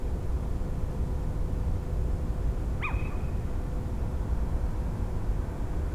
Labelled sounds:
Little Owl (Athene noctua)
- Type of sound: nocturnal flight call
- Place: Fléron, Liège, Wallonie, Belgium
- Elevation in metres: 200
- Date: 2024-04-14 03:00